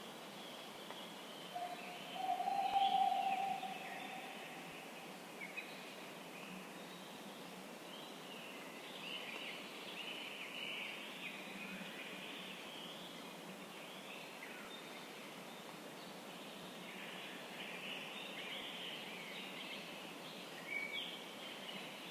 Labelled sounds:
Tawny Owl (Strix aluco)
- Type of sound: song